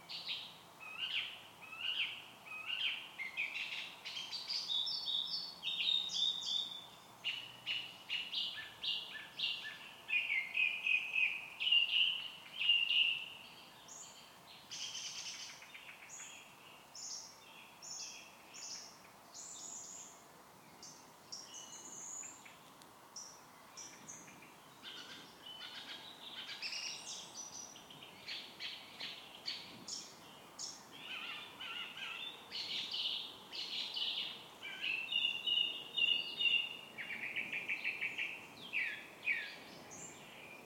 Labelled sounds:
Song Thrush (Turdus philomelos)
- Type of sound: song